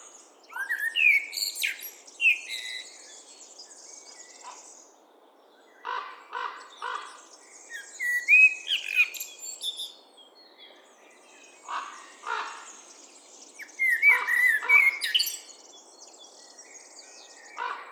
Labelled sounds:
Common Blackbird (Turdus merula)
- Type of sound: song